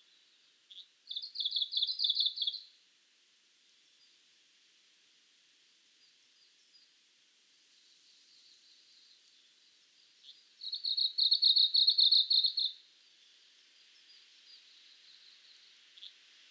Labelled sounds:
Japanese Leaf Warbler (Phylloscopus xanthodryas)